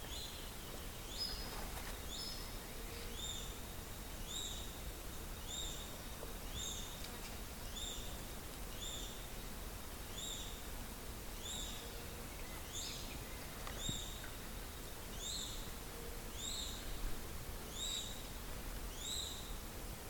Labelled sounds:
White Hawk (Pseudastur albicollis)